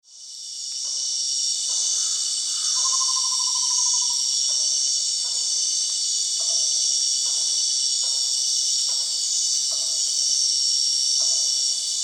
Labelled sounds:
Amazonian Pygmy Owl (Glaucidium hardyi)
- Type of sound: song
- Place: Régina, grande Montagne tortue Bélizon, French Guiana
- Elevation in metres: 200
- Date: 2010-09-22